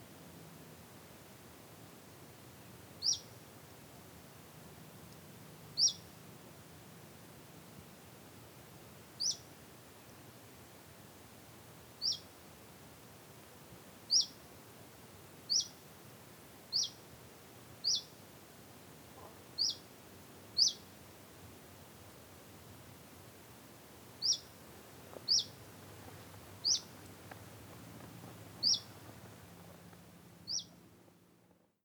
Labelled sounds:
Common Chiffchaff (Phylloscopus collybita)
- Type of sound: call